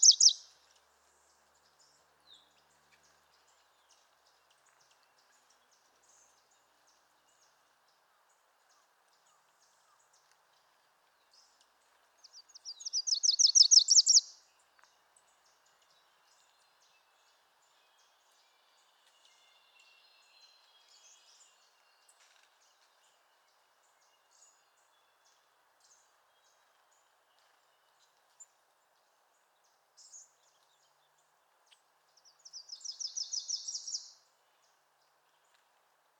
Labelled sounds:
Slate-throated Whitestart (Myioborus miniatus)
- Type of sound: song